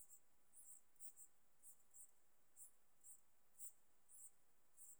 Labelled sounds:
Schmidt's Marbled Bush-cricket (Eupholidoptera schmidti)
- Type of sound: calling song
- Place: Vlorë, Dukat (village), Albania
- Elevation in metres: 370
- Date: 2023-07-28 01:37